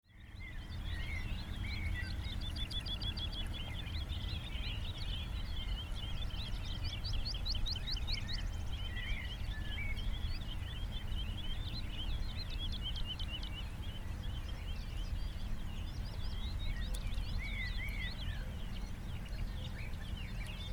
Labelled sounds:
Woodlark (Lullula arborea)
- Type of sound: song
- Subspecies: arborea
- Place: Vesancy, Ain, France
- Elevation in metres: 760
- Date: 2008-05-07 08:45